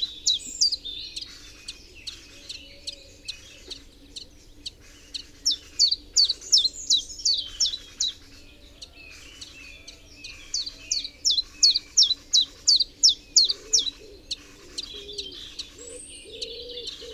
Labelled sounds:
Common Chiffchaff (Phylloscopus collybita)
- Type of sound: song